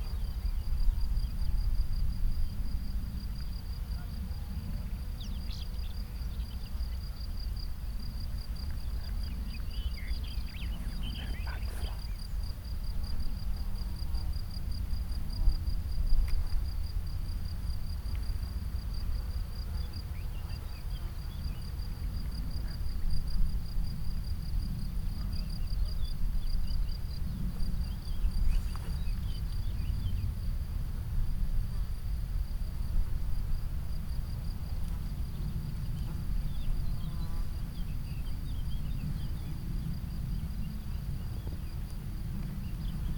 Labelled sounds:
Barred Warbler (Curruca nisoria)